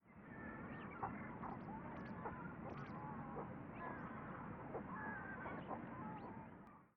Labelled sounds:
Western Cattle Egret (Bubulcus ibis)
- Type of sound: call
- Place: Samora Correia, Benavente, Santarém, Portugal
- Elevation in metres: 0
- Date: 2021-12-19 07:30